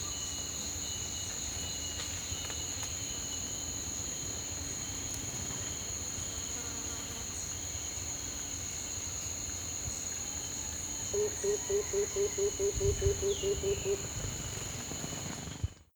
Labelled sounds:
White-mantled Barbet (Capito hypoleucus)
- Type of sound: song